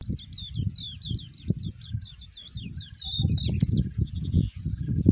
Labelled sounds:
Pale White-eye (Zosterops flavilateralis)
- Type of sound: song
- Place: Mandegee farm, Kenya
- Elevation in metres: 1500
- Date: 0202-12-22 10:54